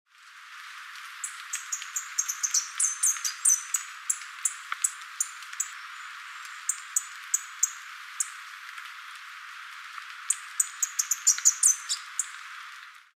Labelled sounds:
Three-striped Warbler (Basileuterus tristriatus)
- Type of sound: song
- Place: SFF Otun-Quimbaya, Risaralda, Colombia
- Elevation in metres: 1880
- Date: 2014-02-13 16:00